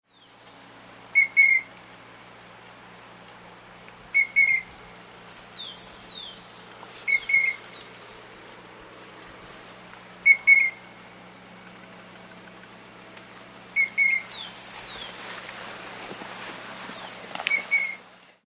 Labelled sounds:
Equatorial Antpitta (Grallaria saturata)
- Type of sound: song
- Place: Los Nevados NP, above Manizales, Caldas, C Andes, Colombia
- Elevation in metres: 3600
- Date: 2018-10-20 15:00